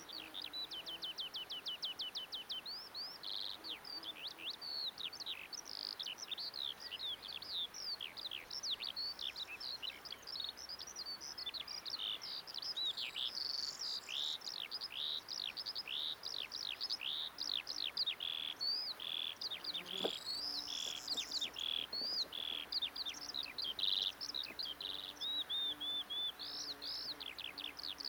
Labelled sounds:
Eurasian Skylark (Alauda arvensis)
- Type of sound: song
- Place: Saint-Rambert-d'Albon, Drôme, Auvergne-Rhône-Alpes, France
- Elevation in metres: 160
- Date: 2020-05-02 09:00